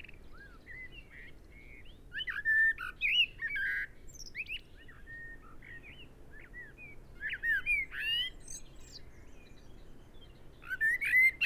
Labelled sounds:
Common Blackbird (Turdus merula)
- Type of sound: song